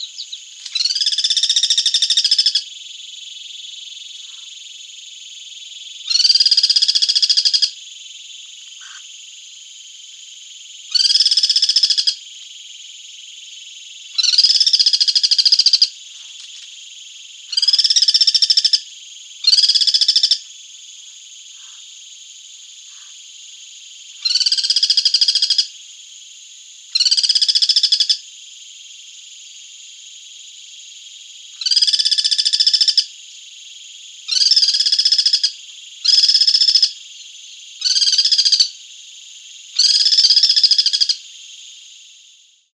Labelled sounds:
Guira Cuckoo (Guira guira)
- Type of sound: song